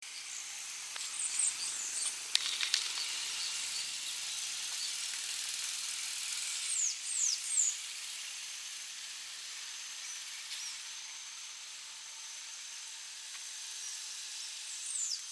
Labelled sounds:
Bananaquit (Coereba flaveola)
- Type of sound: song
- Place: Iquitos, Maynas, Loreto, Peru
- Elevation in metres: 90
- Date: 2017-01-19 06:30
- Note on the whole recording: Recording high-pass filtered. Vocalization from a thin strip of trees at edge of urban habitat and lakeshore, in Malecón area